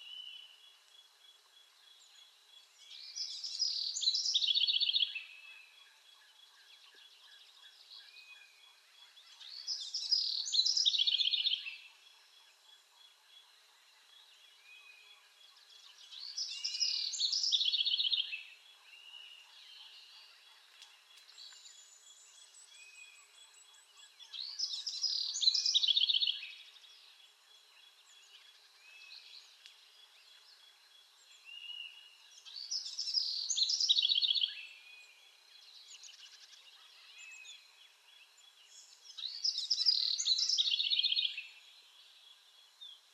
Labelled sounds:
House Wren (Troglodytes aedon)
- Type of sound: song